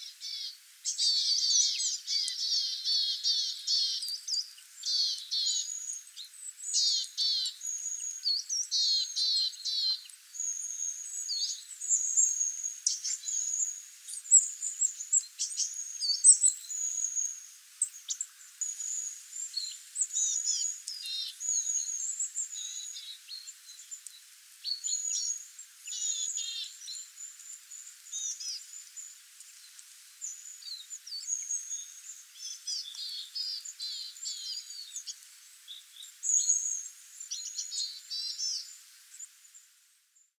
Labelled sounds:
Willow Tit (Poecile montanus)
- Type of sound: call